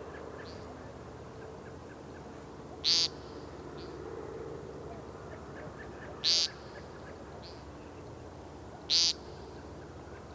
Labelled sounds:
American Woodcock (Scolopax minor)
- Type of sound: song